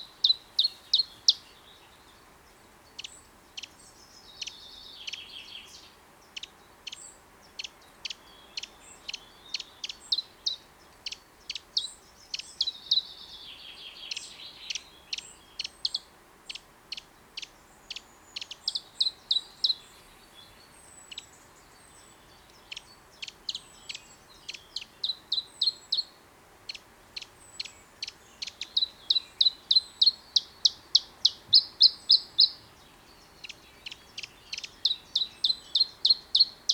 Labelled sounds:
Iberian Chiffchaff (Phylloscopus ibericus)
- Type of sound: song